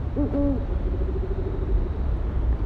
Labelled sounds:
Lesser Horned Owl (Bubo magellanicus)
- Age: adult
- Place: PN La Campana, Chile
- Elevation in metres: 500
- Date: 2019-07-01 18:00
- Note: Observación de rapaces nocturnas en Parque Nacional La Campana, entrada Conaf Granizo, Olmué